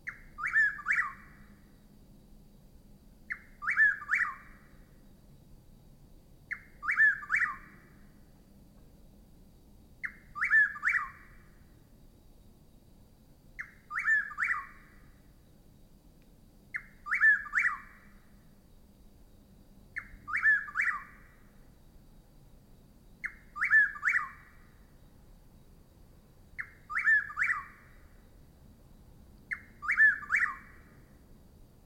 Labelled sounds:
Chuck-will's-widow (Antrostomus carolinensis)
- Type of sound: song